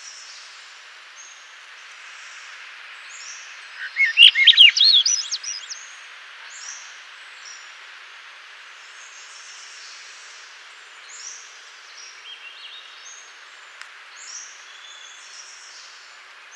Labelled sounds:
Swainson's Thrush (Catharus ustulatus)